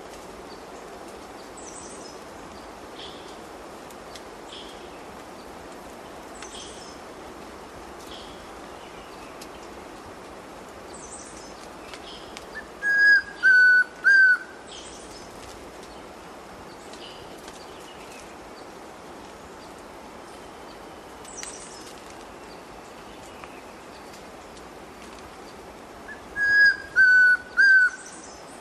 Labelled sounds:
Chestnut-crowned Antpitta (Grallaria ruficapilla)
- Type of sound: song